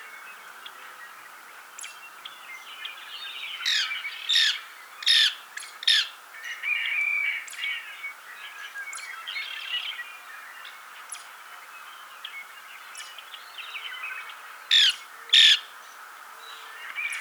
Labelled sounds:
Lewis's Woodpecker (Melanerpes lewis)
- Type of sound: call